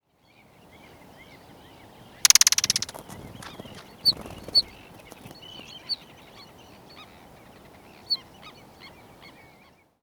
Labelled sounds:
Northern Wheatear (Oenanthe oenanthe)
- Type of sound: song
- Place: Puise, Ridala Parish, Lääne maakond, Estonia
- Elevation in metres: 0
- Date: 2023-05-08 07:00